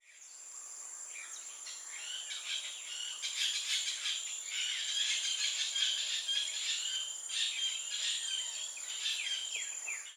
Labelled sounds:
Collared Kingfisher (Todiramphus chloris)
- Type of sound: call
- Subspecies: humii
- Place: Sungei Buloh Wetland Reserve, Singapore
- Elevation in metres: 10
- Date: 2023-05-06 11:00